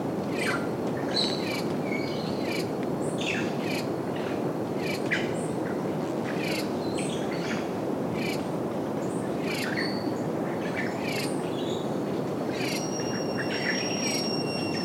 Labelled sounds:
Red-bellied Grackle (Hypopyrrhus pyrohypogaster)